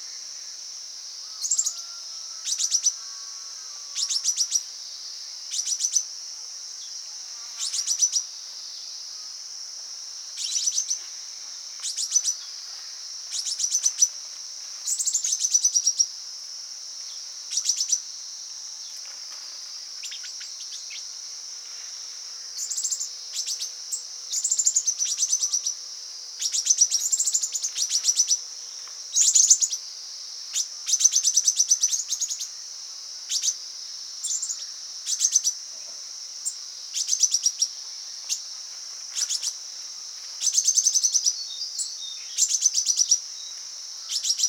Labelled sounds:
Crimson Sunbird (Aethopyga siparaja)